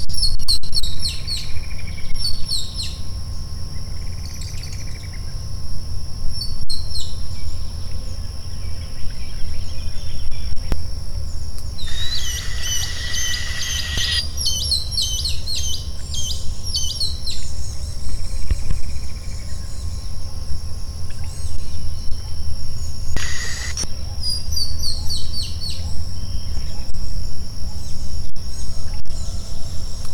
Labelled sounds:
Green-and-rufous Kingfisher (Chloroceryle inda)
- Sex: male
- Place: Agronomia UFGO - Rio Meia Ponte/Córrego Samambaia., Brazil
- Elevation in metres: 800
- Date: 2017-12-09 06:00
- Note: Ave muito rara na região - Area de represas formadas pelo córrego Samambaia - Região do Campus UFGO - Área muito bem preservada com mata primária nas bordas das represas. - Ave provavelmente chocando em declives acentuados nas bordas da represa